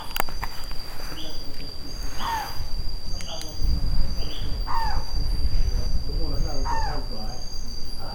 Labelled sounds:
Philippine Frogmouth (Batrachostomus septimus)
- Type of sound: call
- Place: Sibaliw Research Station Panay, Philippines
- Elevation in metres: 800
- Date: 2017-03-17 19:00